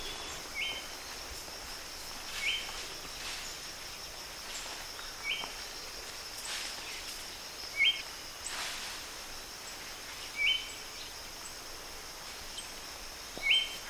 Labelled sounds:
Rusty-breasted Whistler (Pachycephala fulvotincta)
- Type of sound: call
- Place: Pantar Island, near Bagang, Indonesia
- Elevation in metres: 80
- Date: 2014-10-09 16:30